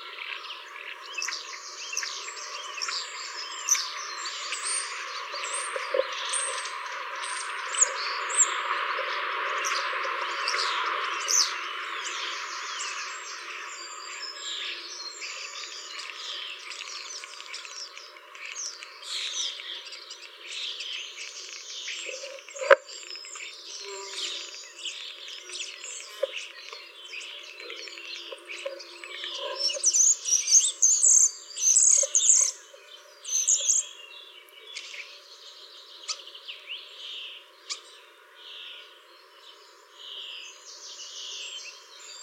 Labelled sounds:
Common Starling (Sturnus vulgaris)